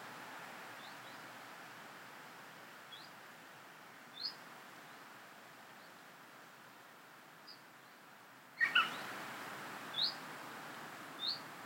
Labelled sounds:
Yellowhammer (Emberiza citrinella)